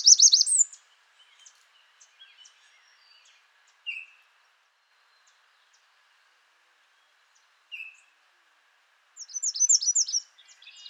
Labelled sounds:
American Redstart (Setophaga ruticilla)
- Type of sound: subsong